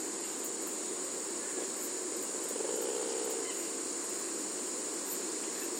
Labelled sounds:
Carunculated Fruit Dove (Ptilinopus granulifrons)
- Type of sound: call
- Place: Obi, South Halmahera Regency, North Maluku, Indonesia
- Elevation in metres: 90
- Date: 2017-07-18 10:00
- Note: Recordings presumably given by male (all birds seemed to be males). Up to 5 doves were in a fruiting tree together, chasing each other around periodically. The low call given was barely audible and only detected because we were watching from less than 10 meters away. Calls were given frequently over 45 minutes of observation. Recording time was limited though due to chainsaw background noise